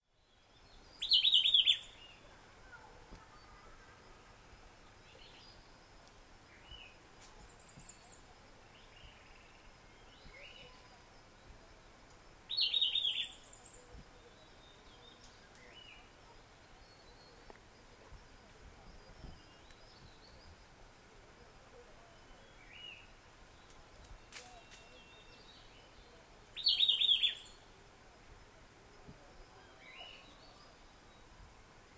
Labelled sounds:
Chin Hills Wren-Babbler (Spelaeornis oatesi)
- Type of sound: song
- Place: Kanpetlet, Mindat, Chin State, Myanmar
- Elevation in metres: 1800
- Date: 2016-03-30 18:00
- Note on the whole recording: 1800m. Not far from Pine Wood Villas. Singing strongly in response to playback. Came in very closely, perching in exposed low tree on edge of weedy field. Two cuts here of the same individual; second bird seen as well